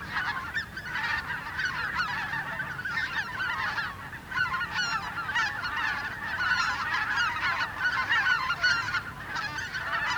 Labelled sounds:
Greater White-fronted Goose (Anser albifrons)
- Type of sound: flight call